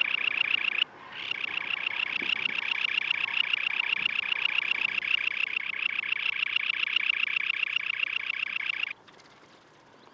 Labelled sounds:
Semipalmated Sandpiper (Calidris pusilla)
- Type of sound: song